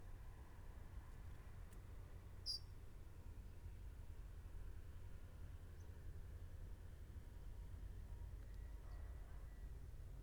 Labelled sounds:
Dunnock (Prunella modularis)
- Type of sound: call
- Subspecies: occidentalis
- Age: adult
- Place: Ryedale District (near West Lutton), North Yorkshire, England, United Kingdom
- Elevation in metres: 90
- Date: 2010-10-10 07:10